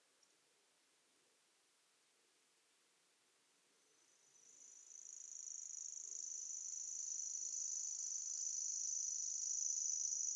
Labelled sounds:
Eurasian Woodcock (Scolopax rusticola)
- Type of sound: song
- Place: Hasnon, Nord, Hauts-de-France, France
- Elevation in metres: 20
- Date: 2019-05-07 21:30